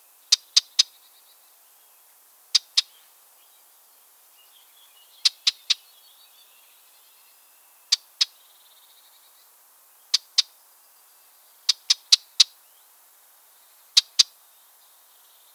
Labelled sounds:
Red-backed Shrike (Lanius collurio)